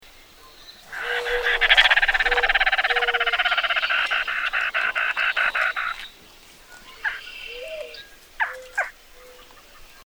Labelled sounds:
Black Rail (Laterallus jamaicensis)
- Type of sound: call
- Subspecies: jamaicensis
- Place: Fort Lyon Marshes, Bent Co., Colorado, United States
- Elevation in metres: 1170
- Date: 2012-05-04 17:30
- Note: response to playback to XC100484. In this cut I think one bird is giving their portion of the duet in XC100484, and then the other member gives a couple of single note calls soon thereafter. To my ears it sounded like the bird giving the single note calls was about 2m to the side of the bird giving the long series. One bird was seen shortly before and shortly after this cut was recorded